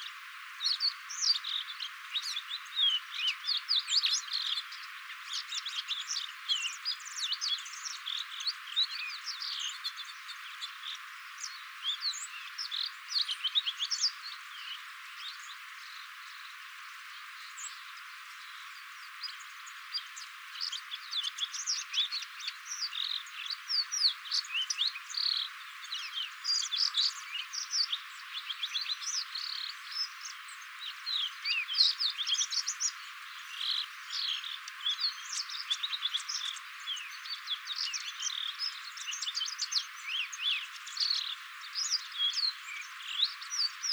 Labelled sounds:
Slate-colored Fox Sparrow (Passerella schistacea)
- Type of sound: song